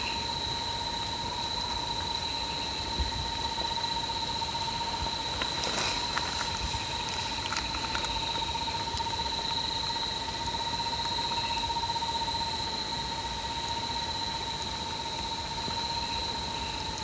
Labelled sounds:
Buff-fronted Owl (Aegolius harrisii)
- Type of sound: song